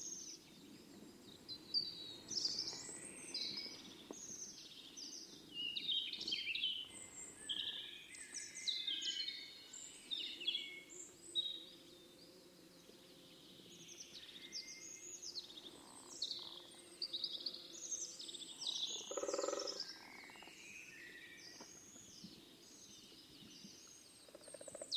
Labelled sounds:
European Crested Tit (Lophophanes cristatus)
- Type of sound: song